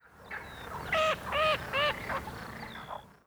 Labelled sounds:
Eurasian Teal (Anas crecca)
- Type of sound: call
- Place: León (near Chozas de Arriba), León, Castilla y León, Spain
- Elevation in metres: 900
- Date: 2024-03-23 17:20
- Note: Birds calling while feeding on insects on the surface of the water